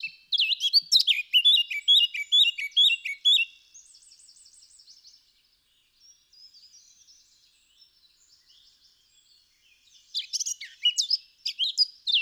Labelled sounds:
Eurasian Blackcap (Sylvia atricapilla)
- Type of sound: song
- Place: Anglet, Pyrénées-Atlantiques, Nouvelle-Aquitaine, France
- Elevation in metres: 10
- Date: 2017-05-22 08:20